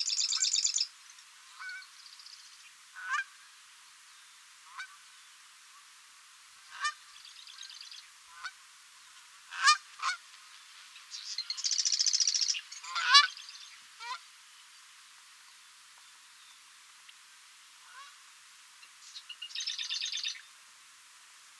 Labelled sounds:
Marsh Wren (Cistothorus palustris)
- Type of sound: song